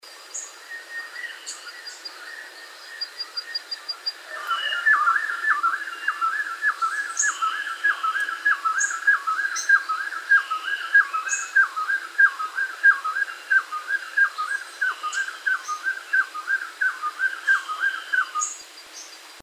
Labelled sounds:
Rufous-breasted Wood Quail (Odontophorus speciosus)
- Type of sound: song
- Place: Quebrada Mishquiyacu, Moyobamba, San Martin, Peru
- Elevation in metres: 1070
- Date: 2009-12-22 06:20